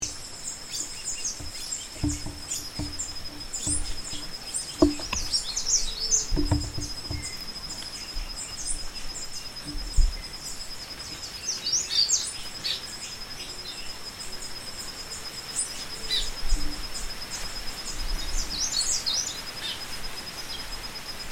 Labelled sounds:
Chestnut-capped Warbler (Basileuterus delattrii)
- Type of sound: song
- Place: Guaduas, Cundinamarca, Colombia
- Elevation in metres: 1300
- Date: 2017-02-13 08:30
- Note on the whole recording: Same individual as XC415874s, but two minutes later. previously in the collection as XC379418